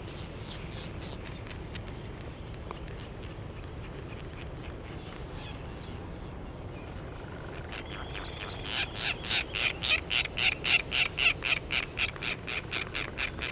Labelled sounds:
White Tern (Gygis alba)
- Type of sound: call